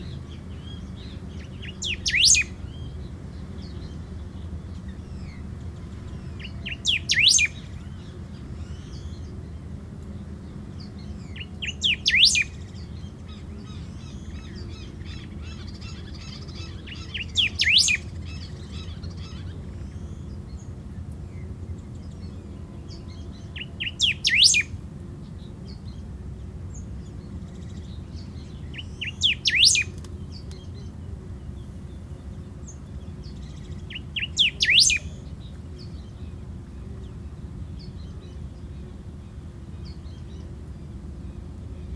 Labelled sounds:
Golden-billed Saltator (Saltator aurantiirostris)
- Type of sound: song
- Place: Victoria, Entre Ríos, Argentina
- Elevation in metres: 10
- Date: 2019-09-29 10:30